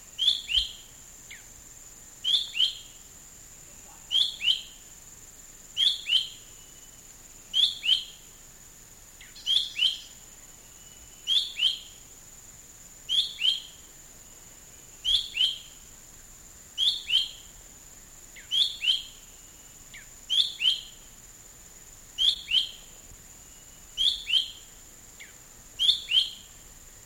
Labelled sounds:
Malaysian Hawk-Cuckoo (Hierococcyx fugax)
- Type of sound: song